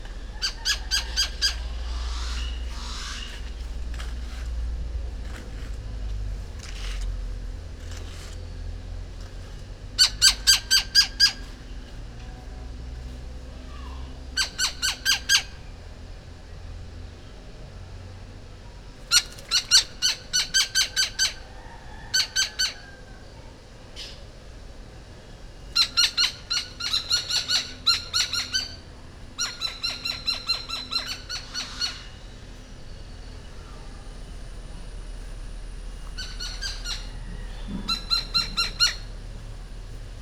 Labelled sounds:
Gila Woodpecker (Melanerpes uropygialis)
- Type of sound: call
- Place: San Blas, San Blas, Nayarit, Mexico
- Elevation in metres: 10
- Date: 2019-02-01 16:30
- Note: wildtronics mono amplified tascam Dr05 Normalized in Audacity. eating a Yaca, Two birds